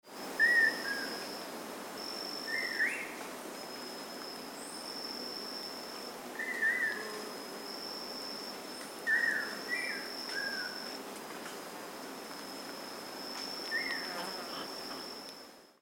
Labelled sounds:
Long-tailed Manakin (Chiroxiphia linearis)
- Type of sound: song
- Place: Santa Elena, Costa Rica
- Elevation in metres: 1400
- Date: 2012-08-30 09:20